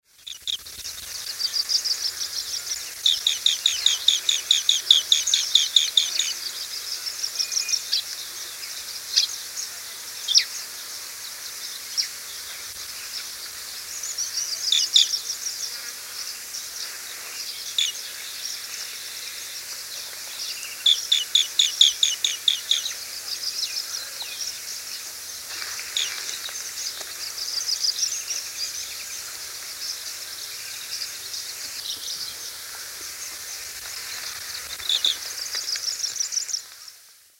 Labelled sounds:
Asian Green Bee-eater (Merops orientalis)
- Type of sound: song
- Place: Bagan, Myanmar
- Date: 2003-12-22